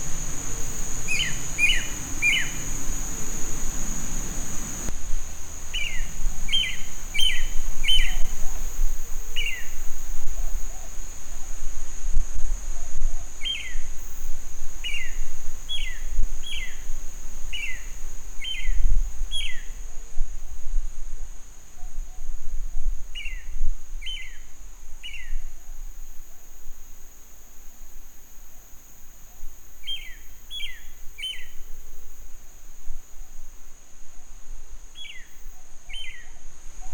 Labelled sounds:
Scarlet-rumped Cacique (Cacicus microrhynchus)
- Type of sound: song, wing whirrs
- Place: Río Mulaba, Santa Fe, Provincia de Veraguas, Panama
- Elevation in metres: 340
- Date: 2019-02-21 16:49